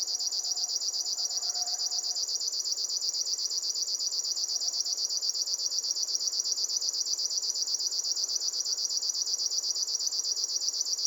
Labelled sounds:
River Warbler (Locustella fluviatilis)
- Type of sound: song